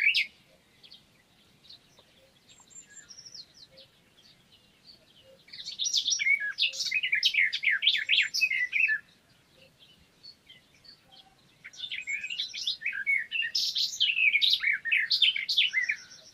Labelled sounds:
Garden Warbler (Sylvia borin)
- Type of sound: song